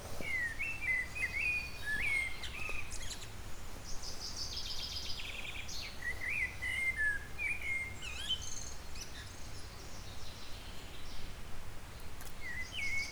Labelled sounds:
Common Blackbird (Turdus merula)
- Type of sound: song